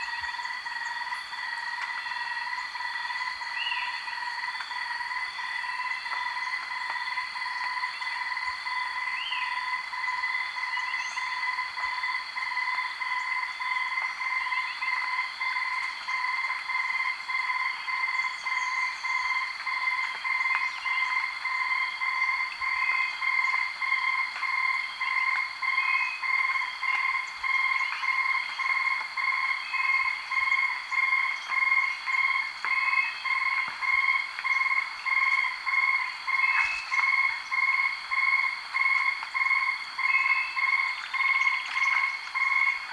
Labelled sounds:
Tatama Tapaculo (Scytalopus alvarezlopezi)
- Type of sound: song